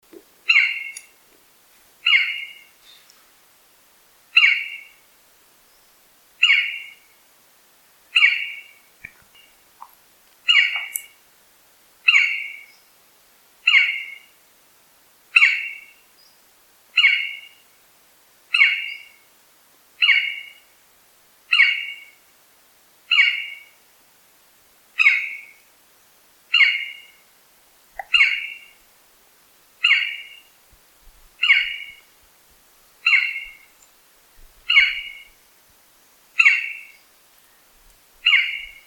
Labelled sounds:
Greater Yellownape (Chrysophlegma flavinucha)
- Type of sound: call
- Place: Mae Ping National Park, Li District, Lamphun, Thailand
- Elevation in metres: 550
- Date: 2024-01-20 11:00